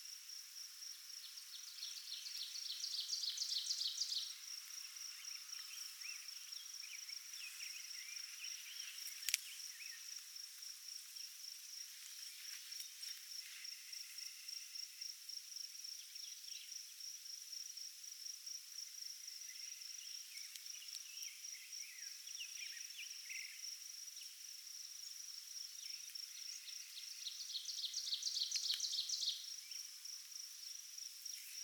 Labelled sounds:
Ovenbird (Seiurus aurocapilla)
- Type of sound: song
- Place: Rist Canyon, Larimer County, Colorado, United States
- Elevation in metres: 2300
- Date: 2016-05-30 10:10